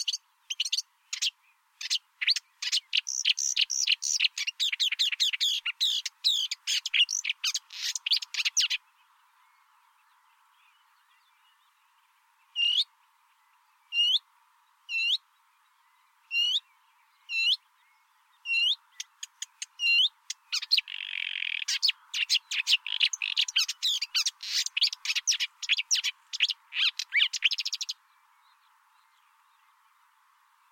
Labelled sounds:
Marsh Warbler (Acrocephalus palustris)
- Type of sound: song